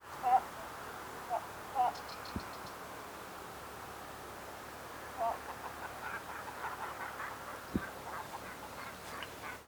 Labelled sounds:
Great Cormorant (Phalacrocorax carbo)
- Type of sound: flight call
- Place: Santa Maria (near Tavira), Tavira, Faro, Portugal
- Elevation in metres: 0
- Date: 2020-01-10 17:20